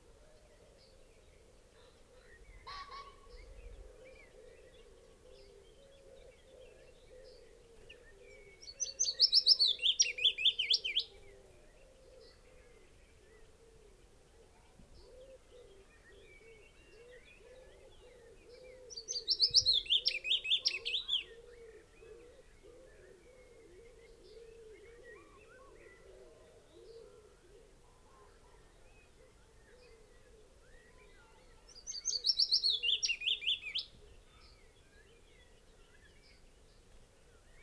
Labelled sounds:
Willow Warbler (Phylloscopus trochilus)
- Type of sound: song